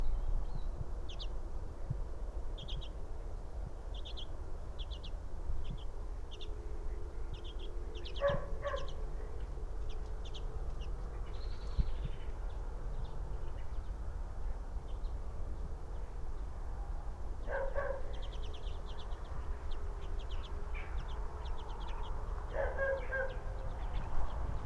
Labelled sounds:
Lesser Redpoll (Acanthis cabaret)
- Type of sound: flight call
- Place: Longford, Longford, County Longford, Ireland
- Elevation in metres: 50
- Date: 2021-11-22 11:00